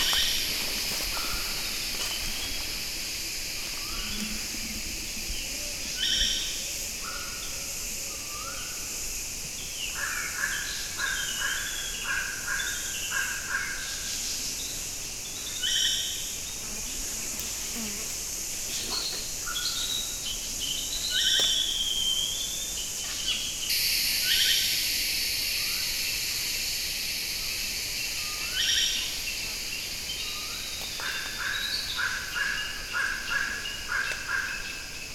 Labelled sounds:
Black-tailed Monarch (Symposiachrus verticalis)
- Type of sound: call
- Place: Mt. Garbuna, West New Britain Province, Papua New Guinea
- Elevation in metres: 280
- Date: 2015-04-15 10:00
- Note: Calling briefly accompanied by Rhipidura rufiventris. Understory near agricultural forest